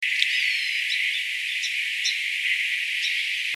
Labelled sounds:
Song Sparrow (Melospiza melodia)
- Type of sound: call
- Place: Slough Trail, 92nd-Glass Plant Rd, Portland, Multnomah County, Oregon, United States
- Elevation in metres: 10
- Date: 2019-01-04 13:52